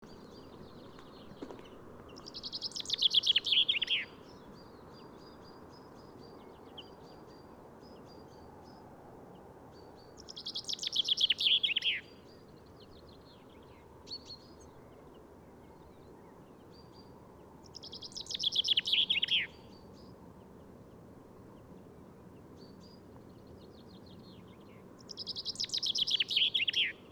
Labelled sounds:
Common Chaffinch (Fringilla coelebs)
- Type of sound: song
- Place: Waiouru Military Area, Ruapehu District, Manawatu-Wanganui, New Zealand
- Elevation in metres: 950
- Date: 2013-10-08 07:30